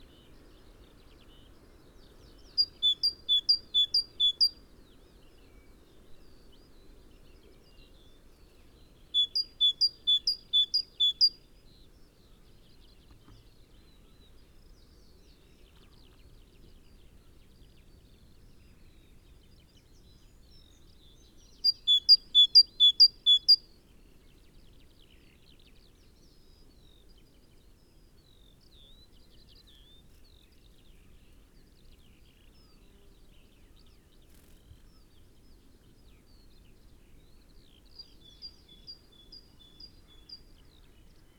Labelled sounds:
Great Tit (Parus major)
- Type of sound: call, song
- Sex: male
- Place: Ryedale District (near Helperthorpe), North Yorkshire, England, United Kingdom
- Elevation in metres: 80
- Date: 2013-06-01 06:01